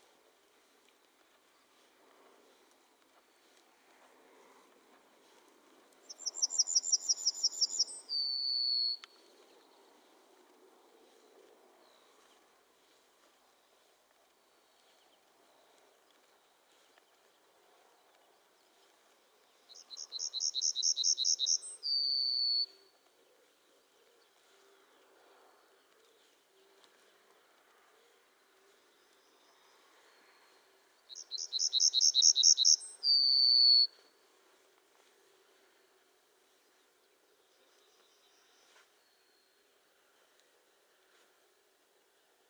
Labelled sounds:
Pine Bunting (Emberiza leucocephalos)
- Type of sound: song